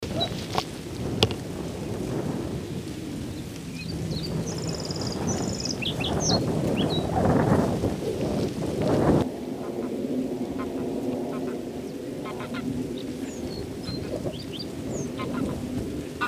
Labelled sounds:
Bluethroat (Luscinia svecica)
- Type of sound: song
- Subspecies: cyanecula
- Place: Meeslouwerpolder, Vlietlanden, Leidschendam, Netherlands
- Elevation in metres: 0
- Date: 2010-04-22 19:25
- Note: modest song; bird not seen